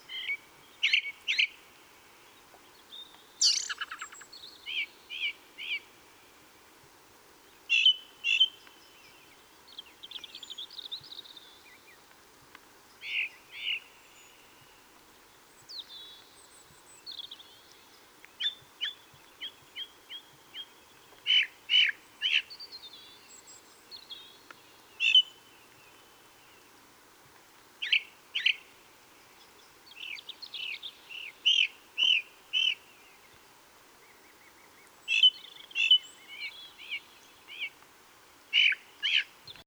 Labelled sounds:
Ring Ouzel (Turdus torquatus)
- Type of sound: song